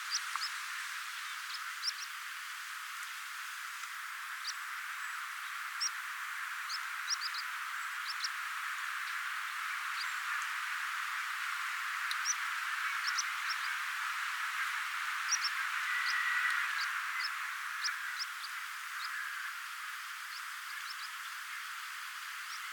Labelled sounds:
Meadow Pipit (Anthus pratensis)
- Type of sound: call, flight call
- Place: Gedser, Kroghage, Denmark
- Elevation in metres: 3
- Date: 2017-11-04 07:29
- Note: Call of birds (flock) on migration. Filtering option 'high pass' used in Audacity. In addition, a volume increase applied